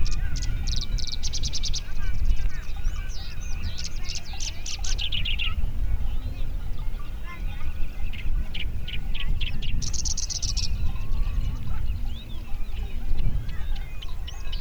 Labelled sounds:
Singing Bush Lark (Mirafra cantillans)
- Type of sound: song